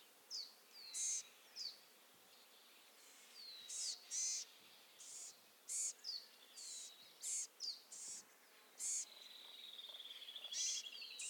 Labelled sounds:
Black-tailed Gnatcatcher (Polioptila melanura)